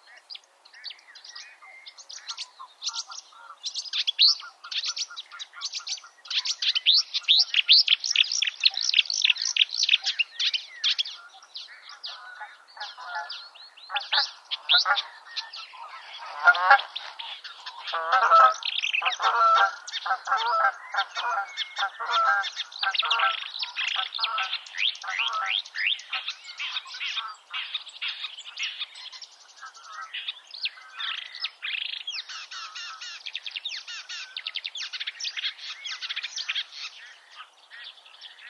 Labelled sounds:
Marsh Warbler (Acrocephalus palustris)
- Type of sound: song